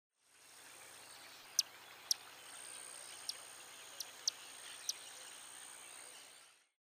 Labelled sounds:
Chimney Swift (Chaetura pelagica)
- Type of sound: flight call
- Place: Kaufer Hubert Memorial Park, Riviera, Kleberg County, Texas, United States
- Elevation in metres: 0
- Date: 2015-05-15 07:33
- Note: quick low flight near me across park, single bird